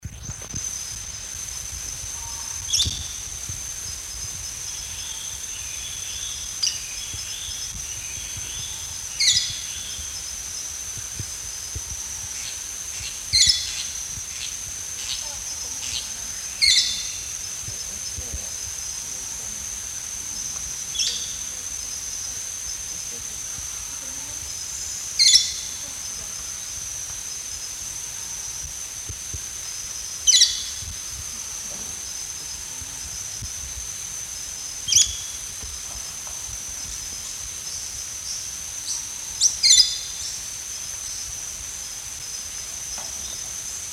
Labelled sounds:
Rose-faced Parrot (Pyrilia pulchra)
- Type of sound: song
- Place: Pichincha: Río Pitsara and ridge 1 km NE Hda Francisco Rodríguez (=Asociación Calvas), Ecuador
- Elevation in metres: 750
- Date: 1994-11-20 8:10